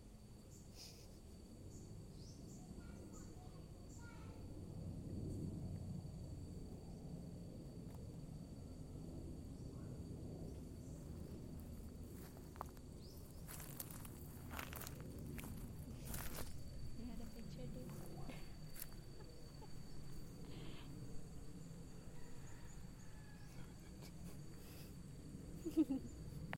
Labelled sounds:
Purple-throated Sunbird (Leptocoma sperata)
- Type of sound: call